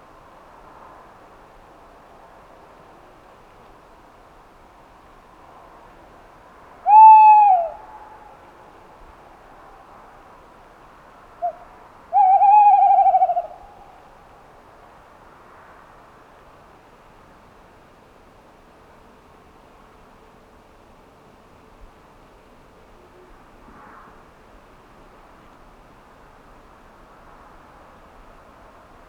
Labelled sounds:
Tawny Owl (Strix aluco)
- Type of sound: song